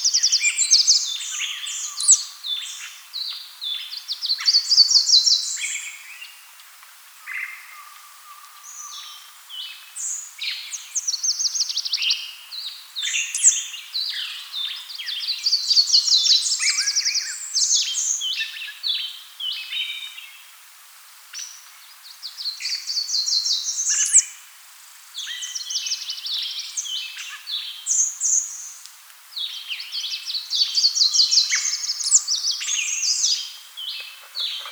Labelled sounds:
Red Warbler (Cardellina rubra)
- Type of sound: song